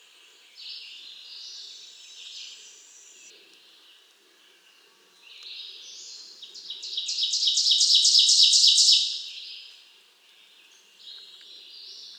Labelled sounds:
Ovenbird (Seiurus aurocapilla)
- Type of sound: song